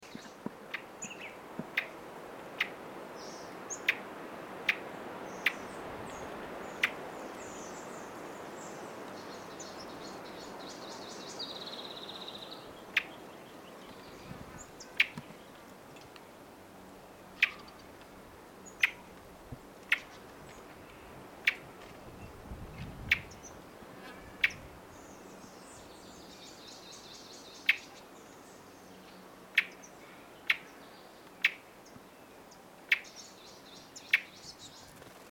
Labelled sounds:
Brown-crowned Tchagra (Tchagra australis)
- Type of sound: alarm call
- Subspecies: emini
- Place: Ewaso Kedong, Suswa area, Kenya
- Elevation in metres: 1600
- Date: 2016-11-03 17:00